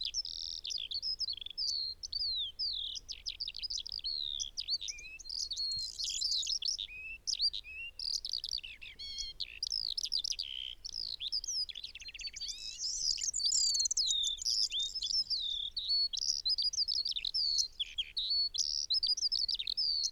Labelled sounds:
Eurasian Skylark (Alauda arvensis)
- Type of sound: song